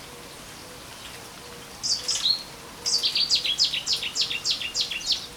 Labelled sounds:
Cetti's Warbler (Cettia cetti)
- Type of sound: song
- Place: Santa Maria (near Tavira), Tavira, Faro, Portugal
- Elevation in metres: 10
- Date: 2019-05-10 18:03